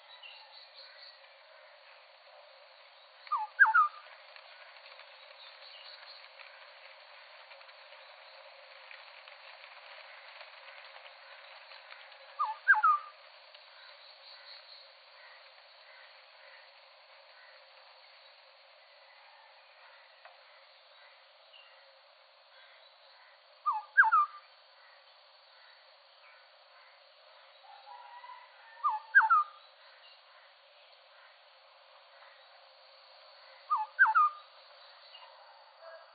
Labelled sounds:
Black-hooded Oriole (Oriolus xanthornus)